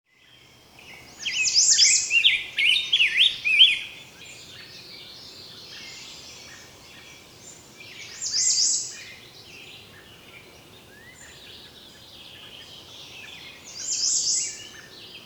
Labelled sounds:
Rose-breasted Grosbeak (Pheucticus ludovicianus)
- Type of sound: song
- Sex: male
- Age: adult
- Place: Selwyn (near Bridgenorth), Peterborough County, Ontario, Canada
- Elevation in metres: 260
- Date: 1996-05-25 08:00